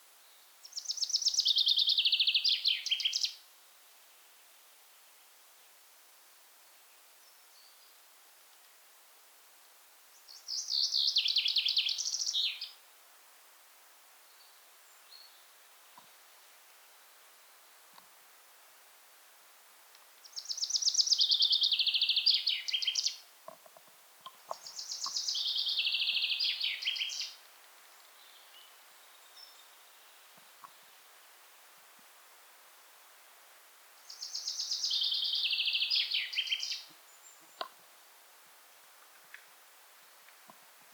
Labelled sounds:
Common Chaffinch (Fringilla coelebs)
- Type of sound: song